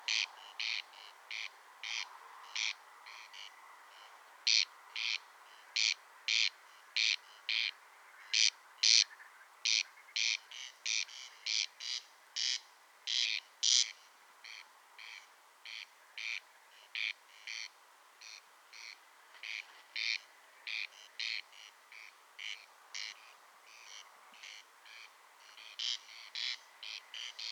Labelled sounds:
Corn Crake (Crex crex)
- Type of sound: song
- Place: Tiercé, Maine-et-Loire, Pays de la Loire, France
- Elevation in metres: 20
- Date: 2019-05-25 02:00